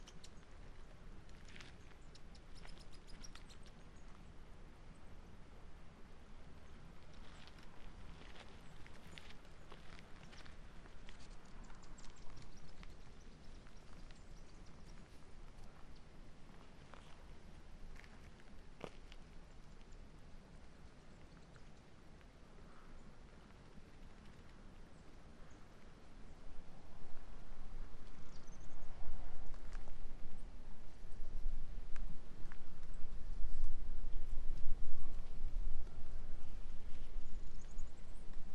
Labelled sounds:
Green-bearded Helmetcrest (Oxypogon guerinii)
- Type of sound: call